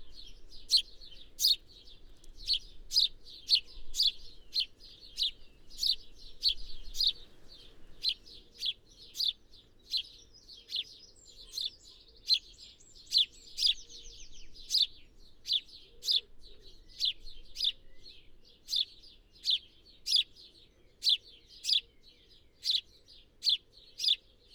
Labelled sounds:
House Sparrow (Passer domesticus)
- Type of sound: call